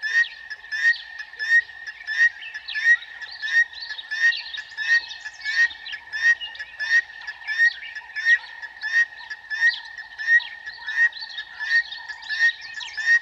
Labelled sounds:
Helmeted Guineafowl (Numida meleagris)
- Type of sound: song